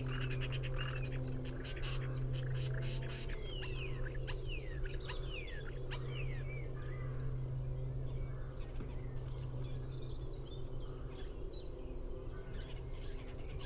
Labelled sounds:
Common Starling (Sturnus vulgaris)